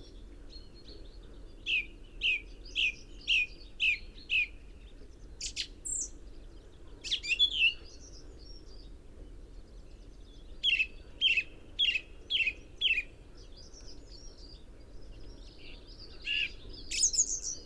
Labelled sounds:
Song Thrush (Turdus philomelos)
- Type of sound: song